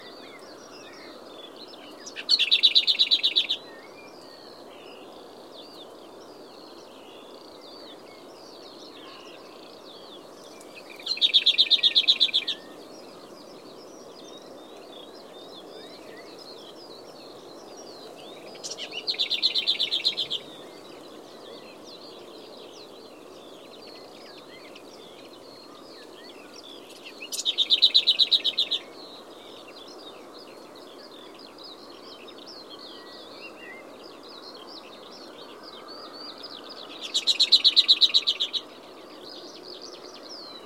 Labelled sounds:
Lesser Whitethroat (Curruca curruca)
- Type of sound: song
- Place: Castor Hanglands NNR, near Peterborough, England, United Kingdom
- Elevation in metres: 40
- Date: 2020-04-23 08:30